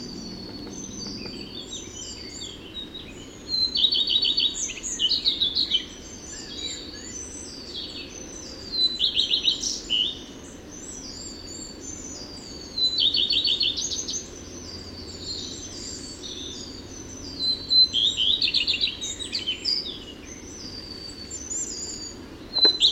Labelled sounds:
Common Redstart (Phoenicurus phoenicurus)
- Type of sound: song